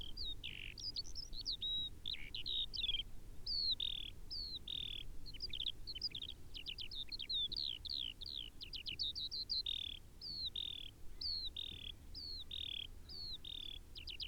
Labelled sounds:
Eurasian Skylark (Alauda arvensis)
- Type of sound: song